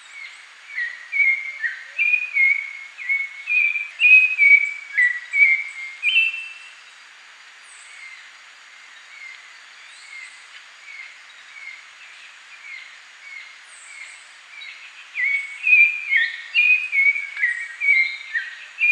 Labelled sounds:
Hauxwell's Thrush (Turdus hauxwelli)
- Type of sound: song